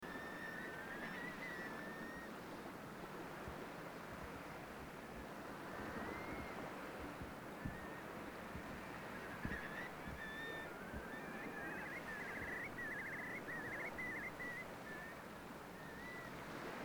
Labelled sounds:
Eurasian Whimbrel (Numenius phaeopus)
- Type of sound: call
- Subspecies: phaeopus
- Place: Maputo, Marracuene, Cidade de Maputo, Mozambique
- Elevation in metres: 0
- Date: 2017-09-19 11:00
- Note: Flock of 17 Whimbrel whining callas whilst one bird chased others makign rippling trill call